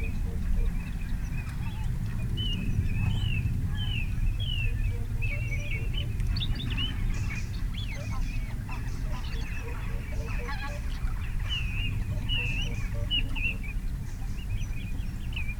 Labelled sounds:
Song Thrush (Turdus philomelos)
- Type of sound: song